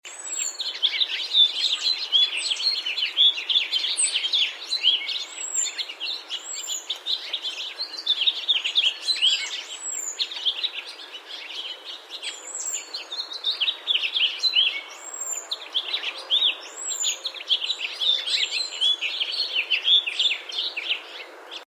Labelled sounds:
House Finch (Haemorhous mexicanus)
- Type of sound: song
- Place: Elkins Park, PA, United States
- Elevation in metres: 50
- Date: 2009-03-21
- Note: 'mating song' with whistles, male sitting next to female